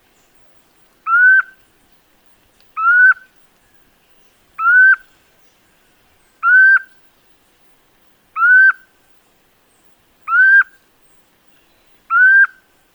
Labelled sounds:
White-faced Nunbird (Hapaloptila castanea)
- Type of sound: song